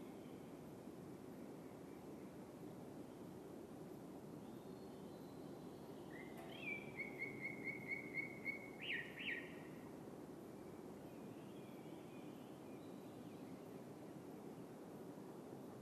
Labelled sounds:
Chinese Blackbird (Turdus mandarinus)